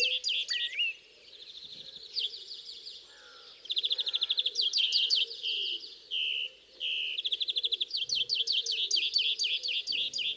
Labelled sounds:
European Greenfinch (Chloris chloris)